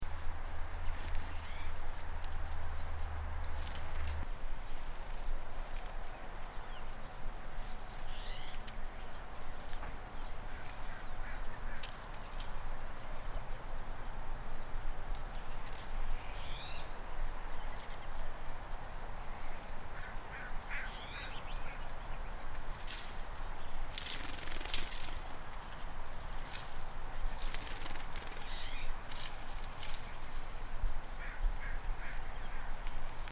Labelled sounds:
Lincoln's Sparrow (Melospiza lincolnii)
- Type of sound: flight call
- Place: Swan Lake, Victoria, Vancouver Island, BC, Canada
- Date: 2012-11-11 07:35